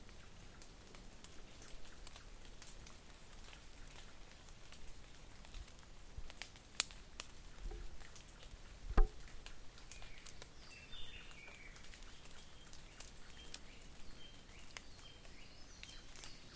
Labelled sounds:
Blackish Tapaculo (Scytalopus latrans)
- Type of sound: song